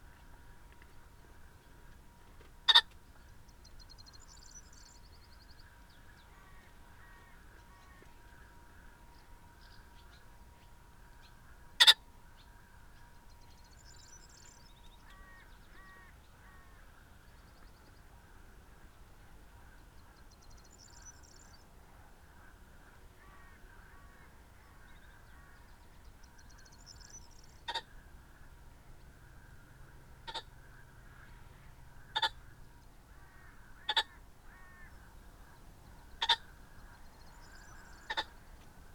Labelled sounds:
Common Pheasant (Phasianus colchicus)
- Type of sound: call, song
- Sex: male
- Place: Ryedale District (near Helperthorpe), North Yorkshire, England, United Kingdom
- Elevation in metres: 80
- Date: 2014-08-02 07:10
- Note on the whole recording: Pheasant call ... not filtered ... parabolic